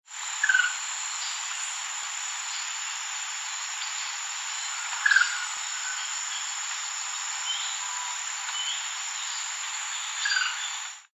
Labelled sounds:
Rusty-fronted Tody-Flycatcher (Poecilotriccus latirostris)
- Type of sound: call
- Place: Explornapo, Loreto, Peru
- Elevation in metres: 120
- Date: 2010-07-27 10:30